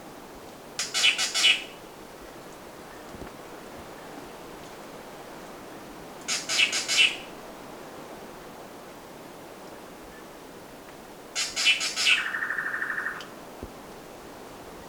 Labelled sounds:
Fülleborn's Boubou (Laniarius fuelleborni)